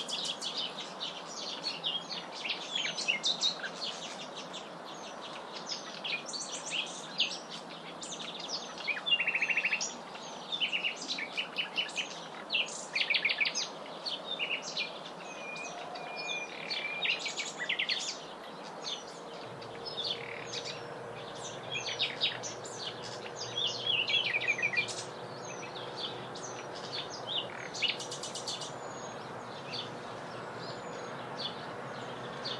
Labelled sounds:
Common Nightingale (Luscinia megarhynchos)